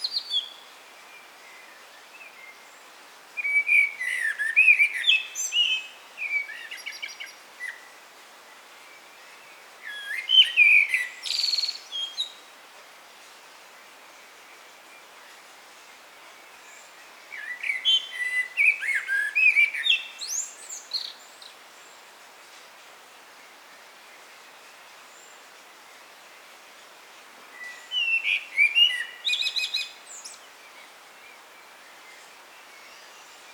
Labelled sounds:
Common Blackbird (Turdus merula)
- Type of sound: song